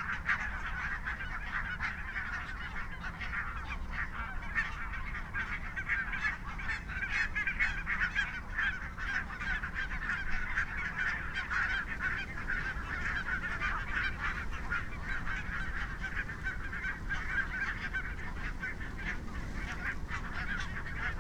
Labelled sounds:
Barnacle Goose (Branta leucopsis)